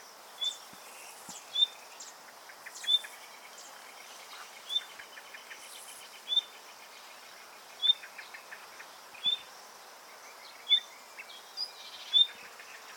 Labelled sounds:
Common Nightingale (Luscinia megarhynchos)
- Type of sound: call